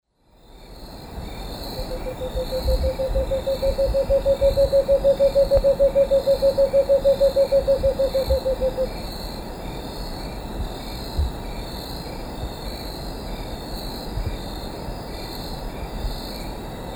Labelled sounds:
Cinnamon Screech Owl (Megascops petersoni)
- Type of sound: song
- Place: Zamora-Chinchipe: below Chinapinza, Ecuador
- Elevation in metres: 1400